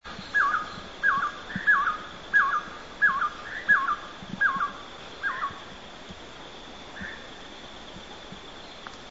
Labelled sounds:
Rufous-breasted Wood Quail (Odontophorus speciosus)
- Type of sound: song
- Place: along Chulumani road, Bolivia
- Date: 2000-10-14